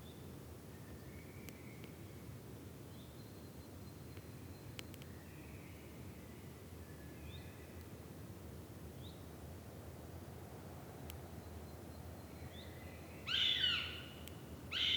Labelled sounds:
Northern Goshawk (Accipiter gentilis)